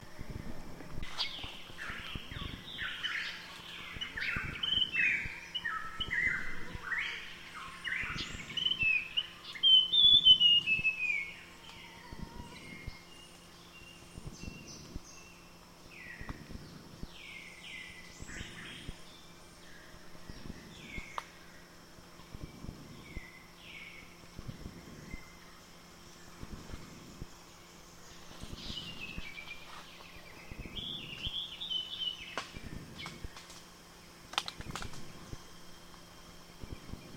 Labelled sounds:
Northern Fantail (Rhipidura rufiventris)
- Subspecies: gularis
- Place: Dabra, Southern Mamberamo basin, Papua, Indonesia
- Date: 2000-09-14 10:30